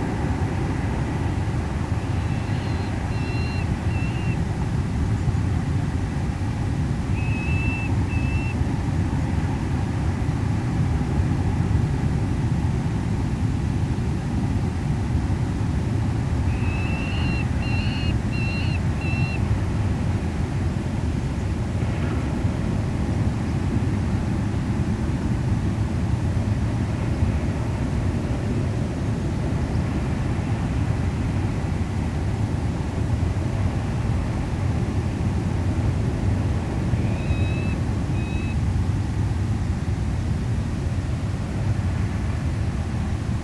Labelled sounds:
Peregrine Falcon (Falco peregrinus)
- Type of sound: flight call